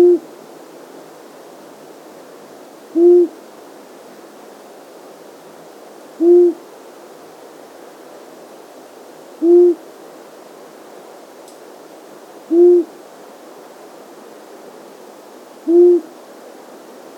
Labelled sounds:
Long-eared Owl (Asio otus)
- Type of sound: song